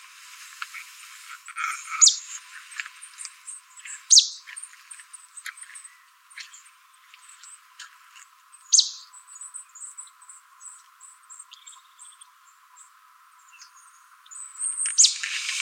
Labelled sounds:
Marsh Tit (Poecile palustris)
- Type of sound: alarm call